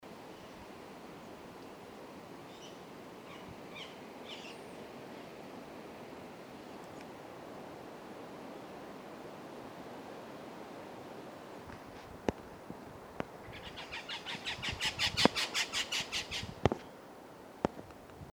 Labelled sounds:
White-fronted Amazon (Amazona albifrons)
- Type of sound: call, flight call
- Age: adult
- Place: Alto Barrantes, San Ramón, Provincia de Alajuela, Costa Rica
- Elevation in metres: 1200
- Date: 2020-03-08 16:00